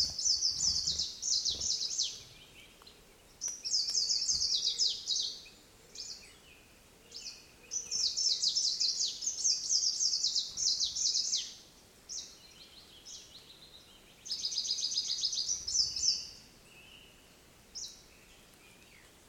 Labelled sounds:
Greenish Warbler (Phylloscopus trochiloides)
- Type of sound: song